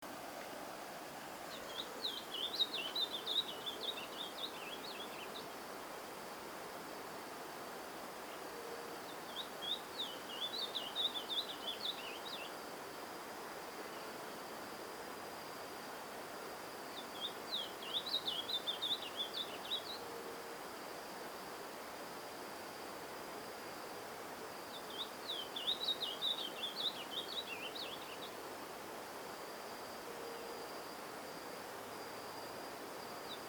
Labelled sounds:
Ultramarine Grosbeak (Cyanoloxia brissonii)
- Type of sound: call
- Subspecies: sterea
- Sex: male
- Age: juvenile
- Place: Capanema, Capanema, Parana, Brazil
- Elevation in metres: 240
- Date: 2014-09-13 09:30